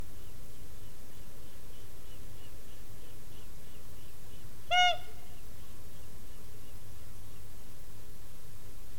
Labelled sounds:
Whooper Swan (Cygnus cygnus)
- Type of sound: flight call, nocturnal flight call
- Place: Bempton, East Riding of Yorkshire, England, United Kingdom
- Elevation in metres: 70
- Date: 2022-11-04 02:09